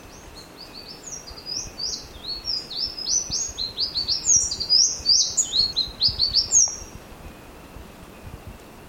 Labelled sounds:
White-fronted Whitestart (Myioborus albifrons)
- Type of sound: song
- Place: La Mucuy, Merida, Venezuela
- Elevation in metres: 2000
- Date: 2012-11-24 00:00